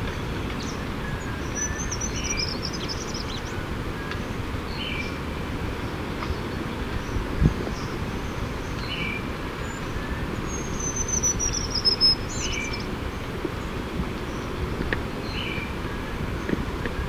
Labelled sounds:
Bluish Flowerpiercer (Diglossa caerulescens)